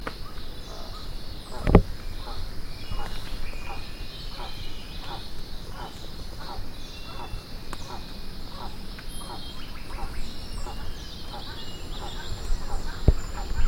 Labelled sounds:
Crimson-rumped Toucanet (Aulacorhynchus haematopygus)
- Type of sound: call, song
- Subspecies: sexnotatus
- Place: Corona de Oro Road, Molleturo, Cuenca, Azuay, Ecuador
- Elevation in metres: 1100
- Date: 2020-02-13 07:25